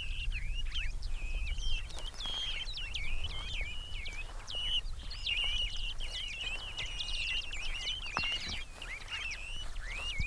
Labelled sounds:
Yellow-rumped Marshbird (Pseudoleistes guirahuro)
- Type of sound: song